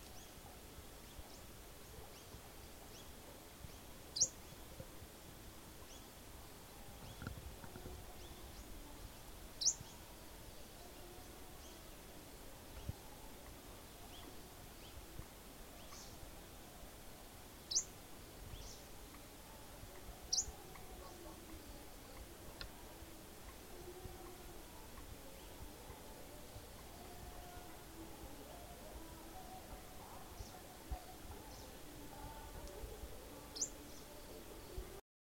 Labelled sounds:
Lemon-rumped Warbler (Phylloscopus chloronotus)
- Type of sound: call